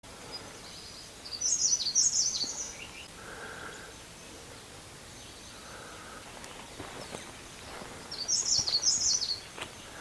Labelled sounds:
Blyth's Leaf Warbler (Phylloscopus reguloides)
- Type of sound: song
- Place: Tatkon, Yamethin, Naypyidaw Union Territory, Myanmar
- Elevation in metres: 440
- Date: 2015-10-28 08:00